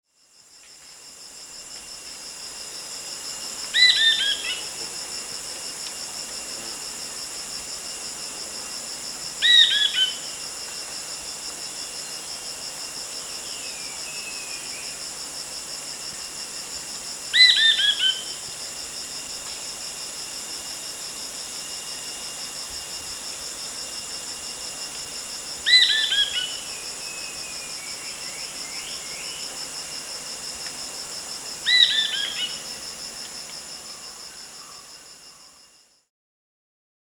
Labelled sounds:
Crimson-winged Woodpecker (Picus puniceus)
- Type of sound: song
- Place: Danum Valley, Sabah, Borneo, Malaysia
- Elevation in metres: 240